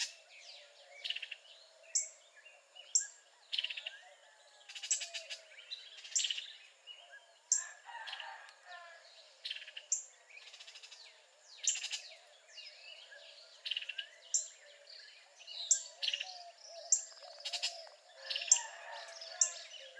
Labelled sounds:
Summer Tanager (Piranga rubra)
- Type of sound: call